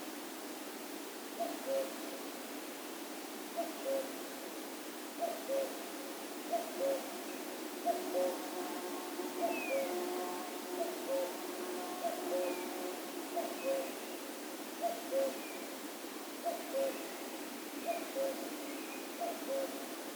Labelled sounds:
Common Cuckoo (Cuculus canorus)
- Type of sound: song